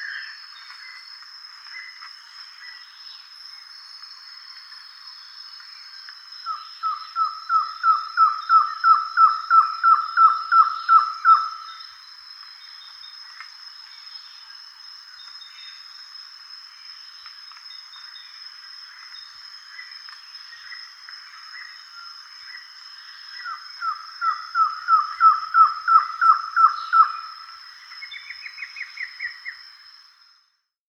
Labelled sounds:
Green-backed Trogon (Trogon viridis)
- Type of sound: song